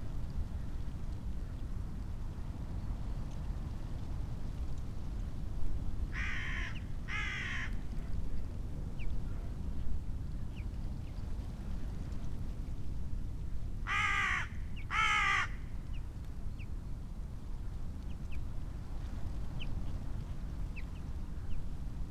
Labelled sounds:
Carrion Crow (Corvus corone)